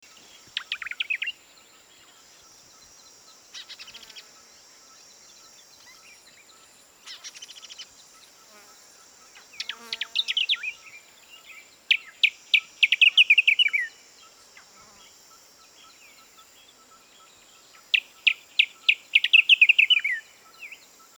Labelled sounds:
Moustached Grass Warbler (Melocichla mentalis)
- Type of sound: song
- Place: Ruma National Park, Kenya
- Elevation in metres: 1200
- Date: 2020-03-06 11:30